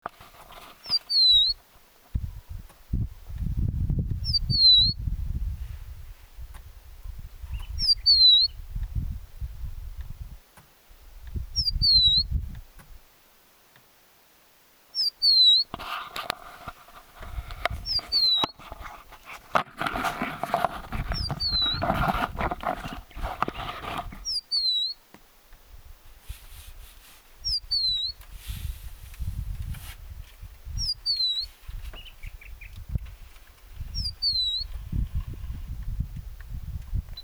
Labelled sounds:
Rufous-naped Lark (Mirafra africana)
- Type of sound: call
- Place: Praalhoek gravel rd, Jagersfontein rd, Bloemfontein, Free State, South Africa
- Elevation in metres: 1300
- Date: 2019-09-27 08:00